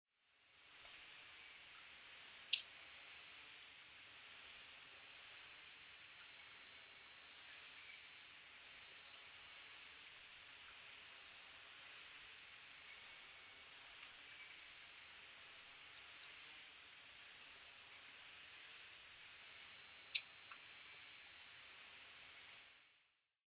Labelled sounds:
Spotted Flycatcher (Muscicapa striata)
- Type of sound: call
- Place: Eemshaven, Eemsmond, Groningen, Netherlands
- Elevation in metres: 10
- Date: 2013-09-07 13:00